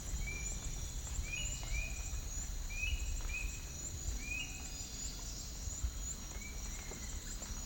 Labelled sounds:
Wallace's Hawk-Eagle (Nisaetus nanus)
- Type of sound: call
- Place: Rainforest Discovery Center, Sepilok, Sabah, Borneo, Malaysia
- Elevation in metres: 20
- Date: 2022-09-13 06:49